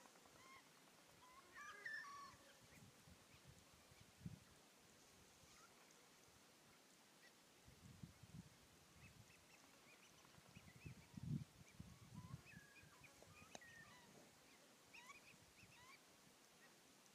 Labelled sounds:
Hooded Grebe (Podiceps gallardoi)